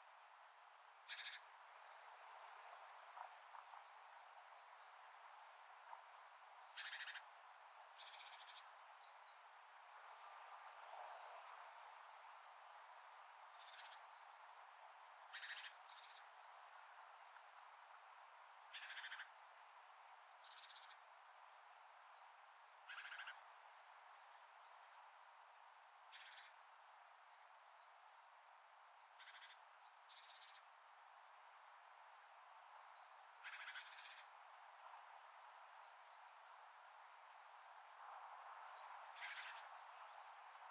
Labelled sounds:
Great Tit (Parus major)
- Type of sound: call